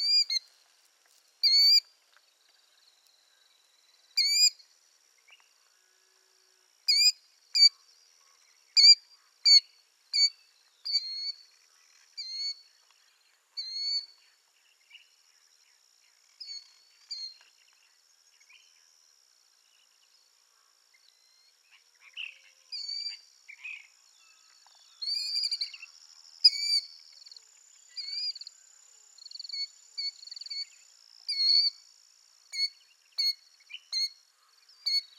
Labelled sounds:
Killdeer (Charadrius vociferus)
- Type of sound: call